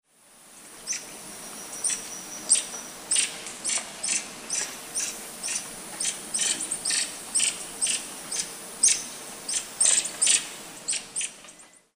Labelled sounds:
Sepia-brown Wren (Cinnycerthia olivascens)
- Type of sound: begging calls, contact calls, adults
- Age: adult, juvenile
- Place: Esmeraldas: San Vicente Alto, Cordillera de Lachas, Cotacachi-Cayapas Ecological Reserve, Ecuador
- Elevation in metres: 1750